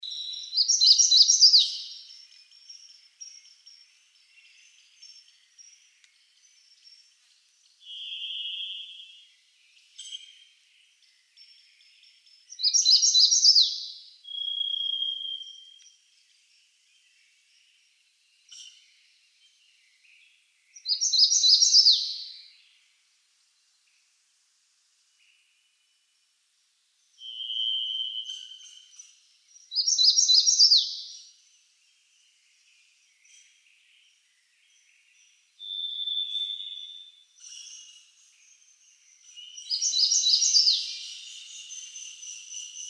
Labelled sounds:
Magnolia Warbler (Setophaga magnolia)
- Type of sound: song
- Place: Beaver Lake Recreation Site, Liard Highway Km 10, British Columbia, Canada
- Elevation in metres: 550
- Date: 2014-06-15 06:32
- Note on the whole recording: believed to be same as recorded the evening before, so called "No 1"